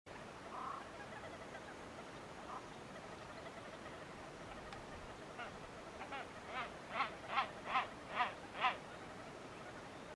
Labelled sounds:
Great Crested Grebe (Podiceps cristatus)
- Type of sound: call
- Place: dehesa de abajo, puebla del río, sevilla, andalucía, Spain
- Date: 2015-05-06